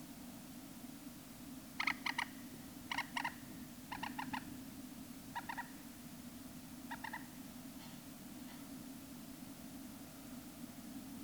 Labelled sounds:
Common Moorhen (Gallinula chloropus)
- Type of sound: nocturnal flight call
- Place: Orvelte, Midden-Drenthe, Drenthe, Netherlands
- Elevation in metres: 10
- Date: 2024-04-02 02:30